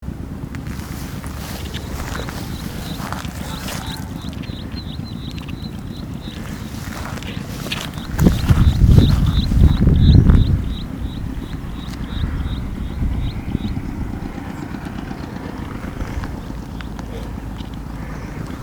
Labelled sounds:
Plain Prinia (Prinia inornata)
- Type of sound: call
- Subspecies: herberti
- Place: Natural Heritage Area Trang, Diên Khánh, Khánh Hòa, Vietnam
- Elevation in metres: 10
- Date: 2016-01-08 10:00